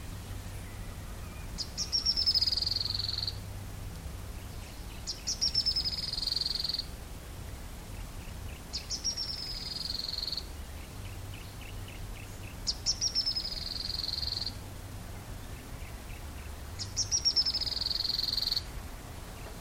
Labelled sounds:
Namaqua Warbler (Phragmacia substriata)
- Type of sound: call